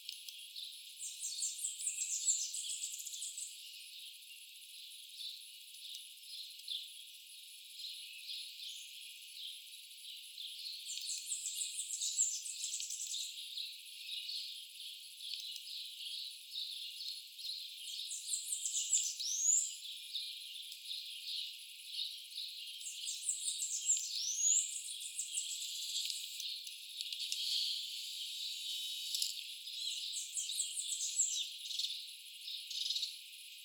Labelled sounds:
Bananaquit (Coereba flaveola)
- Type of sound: song